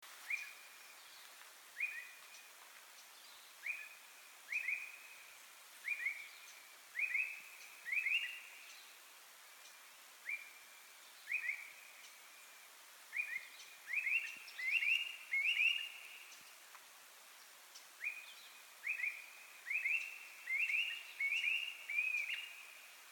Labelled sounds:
Bright-rumped Attila (Attila spadiceus)
- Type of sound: call
- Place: Palo Injerto - Reserva Monte Mojino, Sonora, Mexico
- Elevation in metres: 400
- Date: 2016-12-17 05:30